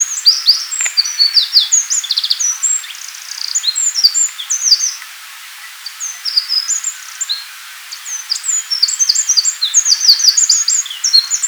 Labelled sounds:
Eurasian Wren (Troglodytes troglodytes)
- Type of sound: song
- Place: Chania, Crete, Crete Region, Greece
- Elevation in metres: 550
- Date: 2018-01-06 10:30